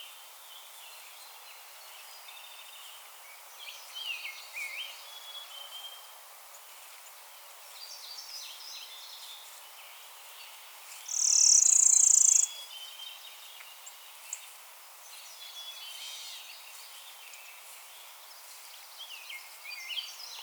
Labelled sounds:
Blue-winged Warbler (Vermivora cyanoptera)
- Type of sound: song